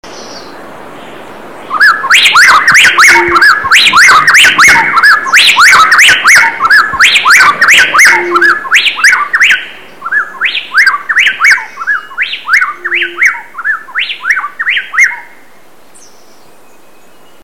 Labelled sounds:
Plain-tailed Wren (Pheugopedius euophrys)
- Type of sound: song
- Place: Rio Blanco, Majaz Mine, Piura, Peru
- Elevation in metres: 2600